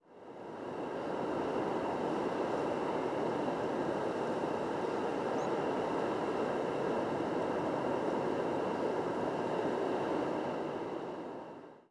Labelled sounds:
European Rock Pipit (Anthus petrosus)
- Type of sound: nocturnal flight call
- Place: Landsort, Nynäshamn Municipality, Stockholms län, Sweden
- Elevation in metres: 10
- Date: 2023-11-02 00:00